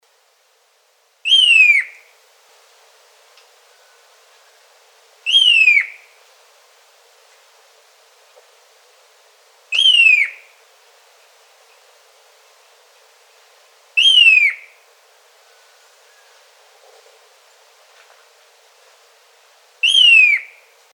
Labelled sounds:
Ocellated Tapaculo (Acropternis orthonyx)
- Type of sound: song
- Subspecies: infuscatus
- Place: Tandayapa Bird Lodge, Pichincha, Ecuador
- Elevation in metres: 2000
- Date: 2002-11-24 00:00